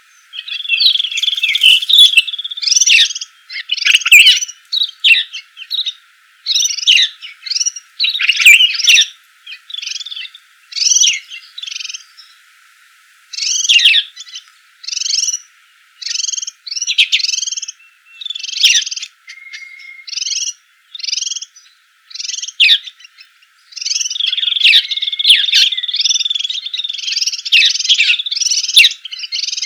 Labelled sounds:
Cape White-eye (Zosterops virens)
- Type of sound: song
- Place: Klerksdorp, Southern DC, North West, South Africa
- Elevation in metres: 1400
- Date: 2018-01-05 06:00
- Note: Recorded in garden vegetation type at entrance to reserve